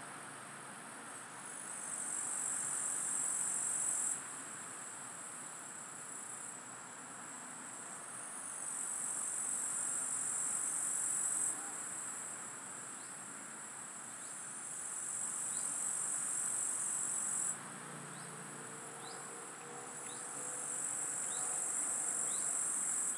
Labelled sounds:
Common Chiffchaff (Phylloscopus collybita)
- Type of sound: call